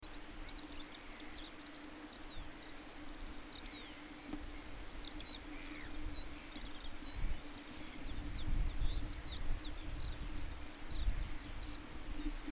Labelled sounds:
Eurasian Skylark (Alauda arvensis)
- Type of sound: call
- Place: Miranda Shorebird Center, Waikato District, Waikato, New Zealand
- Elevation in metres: 0
- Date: 2017-01-03 09:30
- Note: A bird calling in flight over coastal grassland